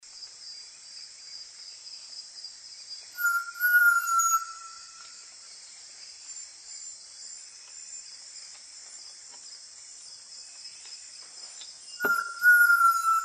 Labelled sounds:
Ochre-striped Antpitta (Grallaria dignissima)
- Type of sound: song
- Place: Shiripuno Amazon Lodge, Huaorani reserve, border of Orellana and Pastaza, Ecuador
- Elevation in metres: 300
- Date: 2009-02-22 17:46
- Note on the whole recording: Background noise filtered out